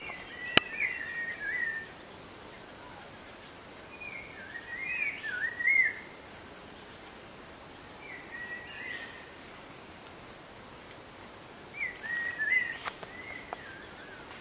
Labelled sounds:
Abbott's Babbler (Malacocincla abbotti)
- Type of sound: call
- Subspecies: abbotti
- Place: Makunda Christian Hospital, Karimganj, Assam, India
- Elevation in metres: 50
- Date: 2016-04-13 07:30